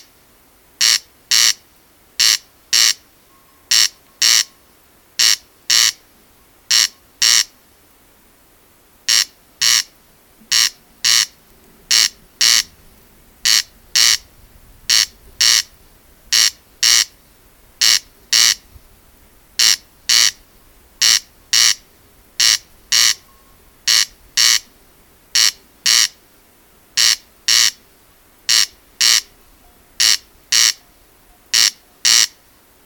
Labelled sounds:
Corn Crake (Crex crex)
- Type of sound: song